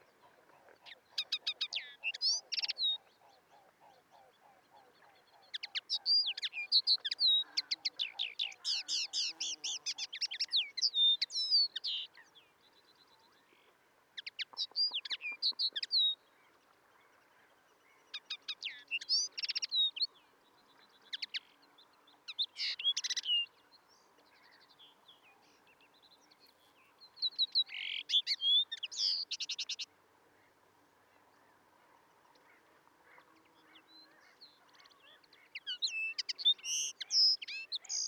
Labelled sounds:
Common Linnet (Linaria cannabina)